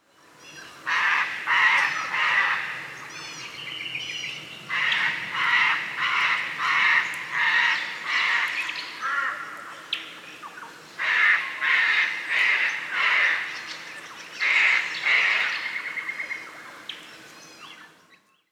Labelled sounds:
Sulphur-crested Cockatoo (Cacatua galerita)
- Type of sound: call
- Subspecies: galerita
- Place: Mango Lagoon, Oyala-Thumotang NP, Queensland, Australia
- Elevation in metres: 80
- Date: 2018-08-30 07:30